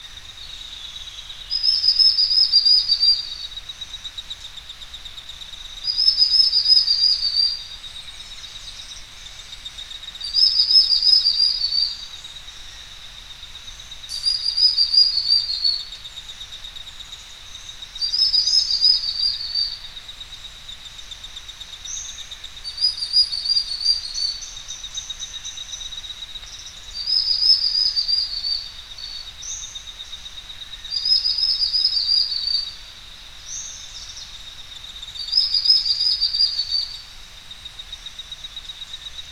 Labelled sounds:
White-bibbed Antbird (Myrmoderus loricatus)
- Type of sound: song
- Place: Boa Nova humid area, Bahia, Brazil
- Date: 2004-02-05 09:00
- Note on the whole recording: ID certainty 100%. (Archiv. tape 308 side A track 9 seq. A)